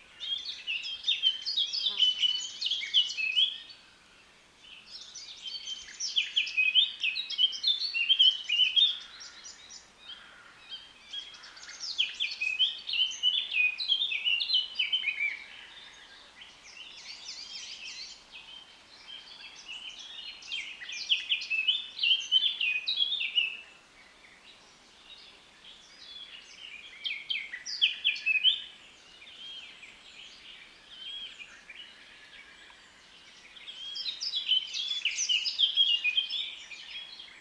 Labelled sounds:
Eurasian Blackcap (Sylvia atricapilla)
- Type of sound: song